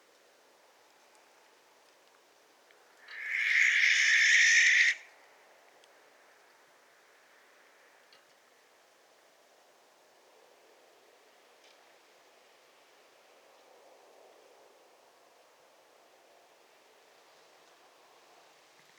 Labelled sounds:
Western Barn Owl (Tyto alba)
- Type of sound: flight call
- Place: Villepreux, Yvelines, Île-de-France, France
- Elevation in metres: 80
- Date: 2020-04-01 02:30